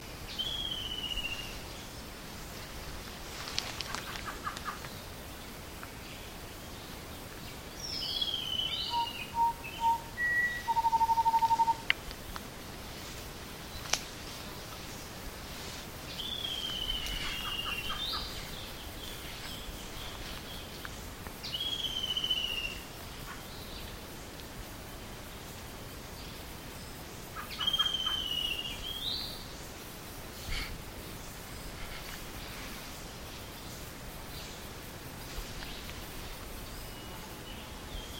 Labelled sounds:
Trilling Gnatwren (Ramphocaenus melanurus)
- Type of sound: song
- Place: Apaneca, Ahuachapán, Parche de Bosque Las Isabellas, El Salvador
- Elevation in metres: 1100
- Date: 2013-05-23 11:30